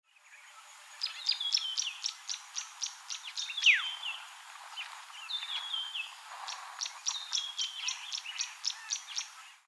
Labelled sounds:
Tawny-flanked Prinia (Prinia subflava)
- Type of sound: call
- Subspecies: melanorhyncha
- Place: Gwassi Hills (eastern foothills), Nyanza, Kenya
- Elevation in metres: 1300
- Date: 2017-03-26 10:00